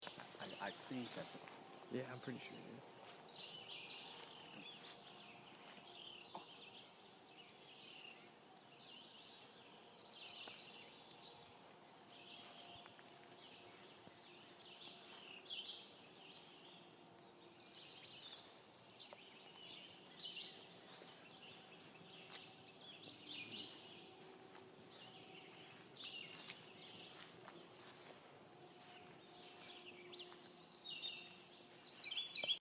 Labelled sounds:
Northern Parula (Setophaga americana)
- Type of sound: song
- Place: Holly Springs, Marshall County, Mississippi, United States
- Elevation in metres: 110
- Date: 2015-04-14 07:30